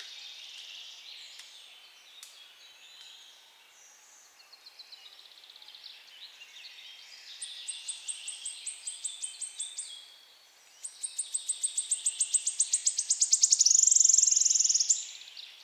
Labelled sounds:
Wood Warbler (Phylloscopus sibilatrix)
- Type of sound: song